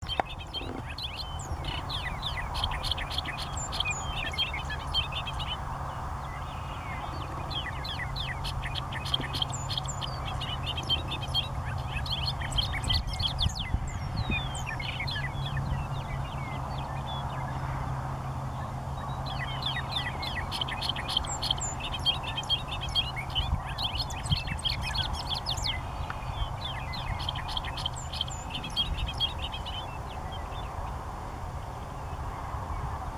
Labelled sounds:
Bobolink (Dolichonyx oryzivorus)
- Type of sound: song
- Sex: male
- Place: Colorado (near Arvada), Jefferson County, Colorado, United States
- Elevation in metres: 1800
- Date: 2017-05-20 07:00
- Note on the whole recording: Singing from low perch. Recording is just as it was recorded on my Canon SX50 Camera. I converted the file to an MP3 file to upload here. It was singing in an open field low in the vegetation and also atop Mullein stalks. The bird was a Male Bobolink. It was early in the morning and from what I heard from other birders who arrived later, the bird was not singing later in the day, just this early morning time. I was lucky to capture it